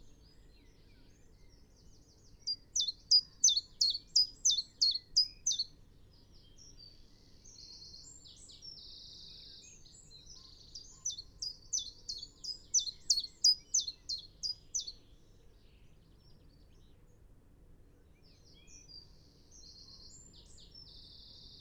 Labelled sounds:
Common Chiffchaff (Phylloscopus collybita)
- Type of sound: song